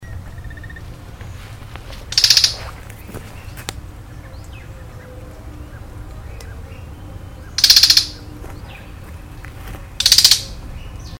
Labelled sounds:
Red-billed Scythebill (Campylorhamphus trochilirostris)
- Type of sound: call
- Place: Albania (Guajira), Colombia
- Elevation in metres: 400
- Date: 2005-06-15 08:00